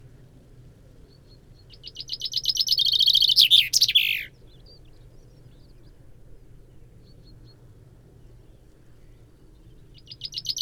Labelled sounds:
Common Chaffinch (Fringilla coelebs)
- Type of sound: song
- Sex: male
- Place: Ryedale District (near Helperthorpe), North Yorkshire, England, United Kingdom
- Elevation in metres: 80
- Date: 2011-05-14 04:59